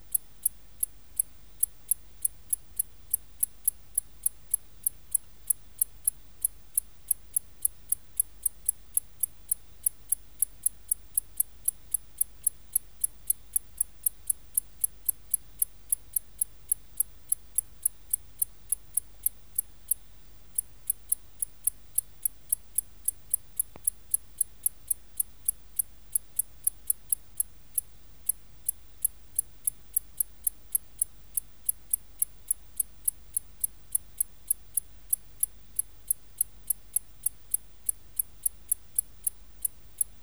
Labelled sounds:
Decticus albifrons
- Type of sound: calling song
- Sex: male
- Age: adult
- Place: Herault ?, Umg. Montpellier, France
- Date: 1981-09-30
- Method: studio recording
- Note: Filename: deal8103_125.wav; light: position-detection lamp; tape no.: R81-6; singt in 10*10*10cm Plastikkaefig, oben offen; Mikroentfernung 13 cm senkrecht oberhalb